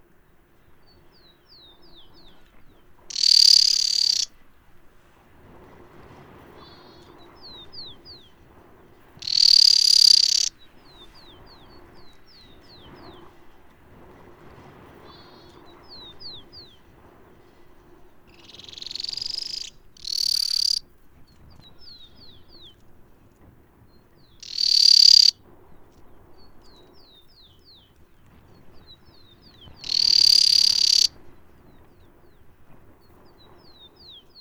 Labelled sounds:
Band-tailed Earthcreeper (Ochetorhynchus phoenicurus)
- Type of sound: song